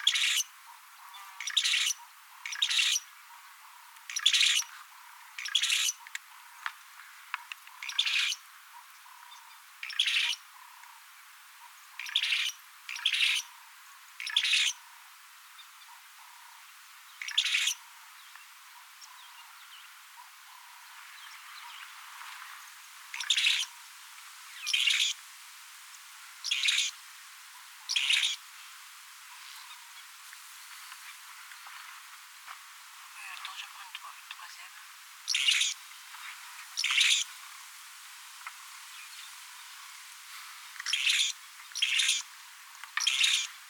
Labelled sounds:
Long-tailed Fiscal (Lanius cabanisi)
- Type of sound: song